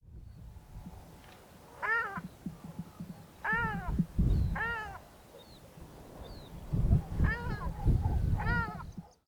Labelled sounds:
Ruddy Shelduck (Tadorna ferruginea)
- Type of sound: call
- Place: Maxorata (near La Oliva), Las Palmas, Canarias, Spain
- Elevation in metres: 220
- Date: 2016-04-18 19:00